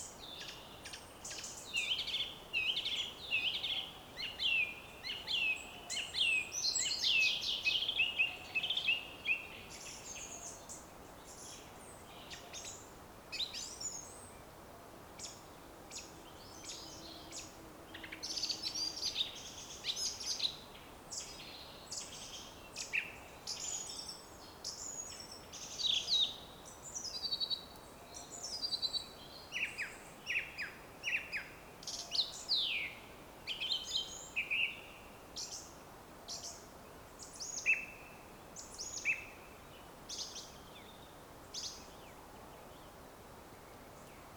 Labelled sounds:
Song Thrush (Turdus philomelos)
- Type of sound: song